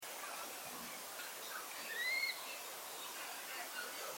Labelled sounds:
Little Grebe (Tachybaptus ruficollis)
- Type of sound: flight call, nocturnal flight call
- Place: Farncombe, Surrey, England, United Kingdom
- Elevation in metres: 40
- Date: 2020-04-03 20:59